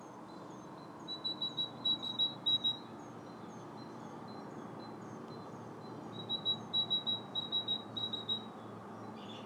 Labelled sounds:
Great Tit (Parus major)
- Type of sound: song
- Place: Kornettvägen, Saltsjöbaden, Stockholms län, Sweden
- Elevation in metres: 50
- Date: 2017-05-05 18:05
- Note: Unusual song from a Great Tit, recorded by Anette Sandberg using the ChirpOMatic iOS app. The same bird as XC369864